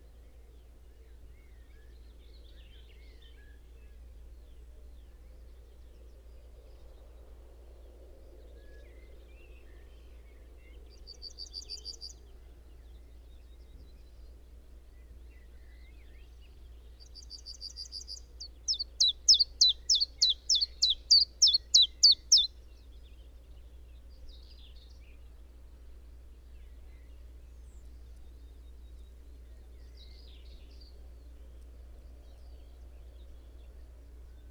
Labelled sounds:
Common Chiffchaff (Phylloscopus collybita)
- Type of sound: song